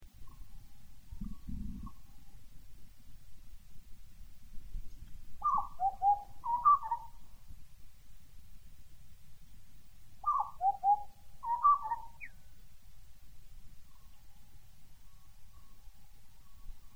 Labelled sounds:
Large Scimitar Babbler (Erythrogenys hypoleucos)
- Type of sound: song
- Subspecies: tickelli
- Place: Lung Sin waterhole, Kaeng Krachan, Phetchaburi, Thailand
- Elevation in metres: 150
- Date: 2016-02-02 16:00